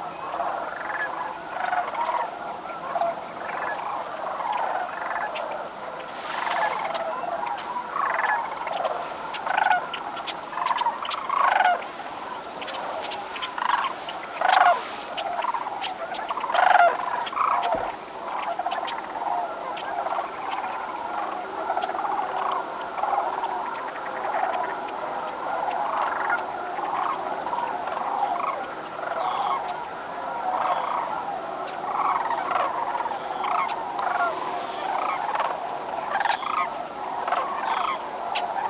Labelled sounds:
Sandhill Crane (Antigone canadensis)
- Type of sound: call